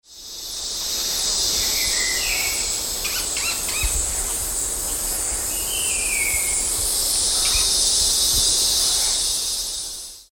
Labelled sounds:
Lita Woodpecker (Piculus litae)
- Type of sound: call
- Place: Esmeraldas: Cooperativa Nueva Aurora, Río Guaduero, Ecuador
- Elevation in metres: 350
- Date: 2001-04-21